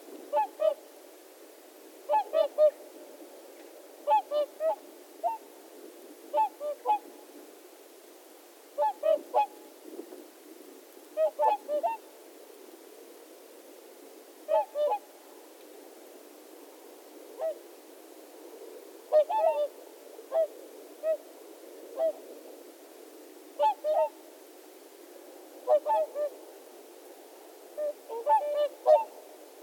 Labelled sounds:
Whooper Swan (Cygnus cygnus)